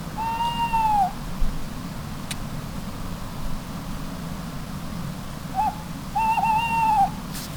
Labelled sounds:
Tawny Owl (Strix aluco)
- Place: Ringsted, Ringsted Municipality, Region Zealand, Denmark
- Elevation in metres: 30
- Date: 2020-12-12 22:04